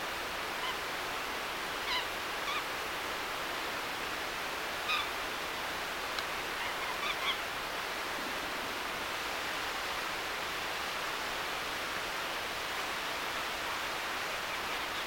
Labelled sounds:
Fuertes's Parrot (Hapalopsittaca fuertesi)
- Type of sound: flight call